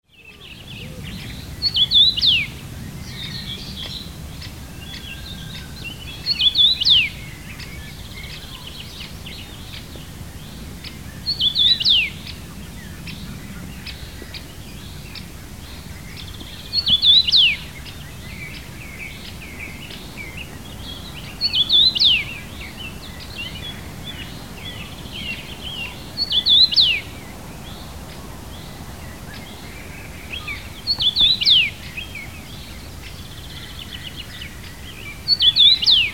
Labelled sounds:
Common Rosefinch (Carpodacus erythrinus)
- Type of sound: song
- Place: Hallands Väderö, Sweden
- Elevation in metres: 5
- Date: 2019-05-21 08:18